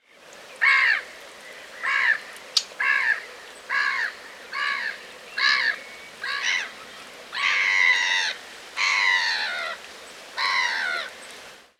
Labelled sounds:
Black-headed Gull (Chroicocephalus ridibundus)
- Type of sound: call
- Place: Maldon District (near Tolleshunt D'Arcy), Essex, England, United Kingdom
- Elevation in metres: 10
- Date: 2014-06-23 05:00